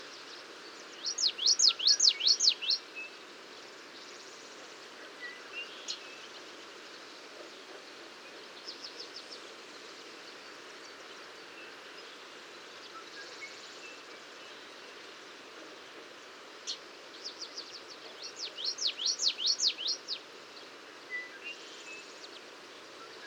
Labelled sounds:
Common Yellowthroat (Geothlypis trichas)
- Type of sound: song
- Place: Iona Beach Regional Park, British Columbia, Canada
- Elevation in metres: 10
- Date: 2019-05-24 07:00